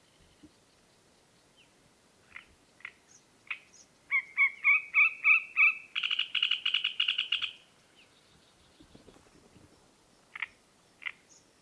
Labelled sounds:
Great Reed Warbler (Acrocephalus arundinaceus)
- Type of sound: song